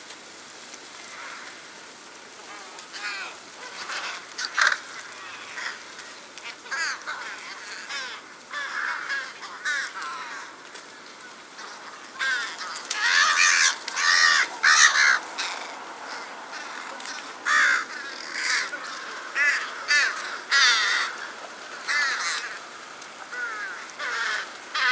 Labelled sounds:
American Crow (Corvus brachyrhynchos)
- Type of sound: call